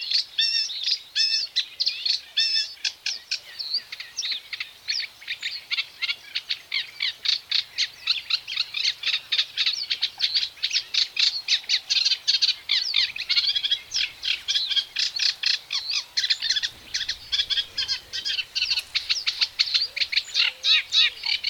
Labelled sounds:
Eurasian Reed Warbler (Acrocephalus scirpaceus)
- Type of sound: song